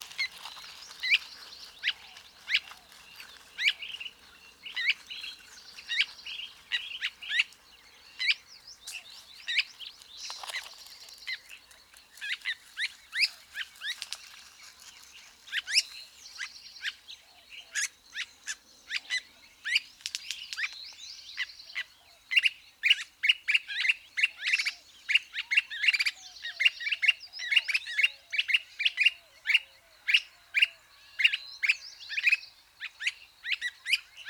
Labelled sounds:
Nutting's Flycatcher (Myiarchus nuttingi)
- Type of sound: call
- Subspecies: nuttingi
- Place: Guadalupe Hidalgo, Soledad Etla, Oaxaca, Mexico
- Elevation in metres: 1600
- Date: 2022-05-24 07:59